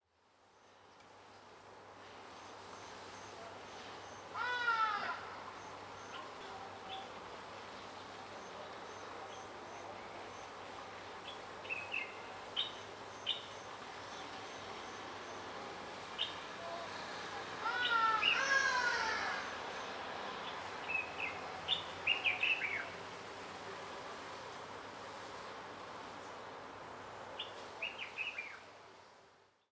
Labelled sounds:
Hadada Ibis (Bostrychia hagedash)
- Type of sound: call
- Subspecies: brevirostris
- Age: adult
- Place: Kigali, Gasabo, Kigali City, Rwanda
- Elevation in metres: 1500
- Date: 2023-07-24 10:00